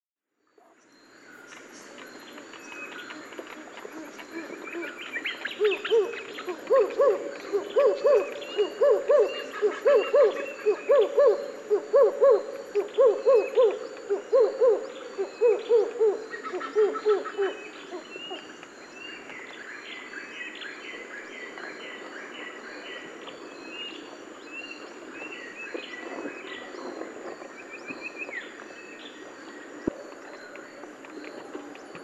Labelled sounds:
White-crowned Hornbill (Berenicornis comatus)
- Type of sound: call
- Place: Lower Kinabatangan River, Sabah, Borneo, Malaysia
- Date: 2017-02-12 17:00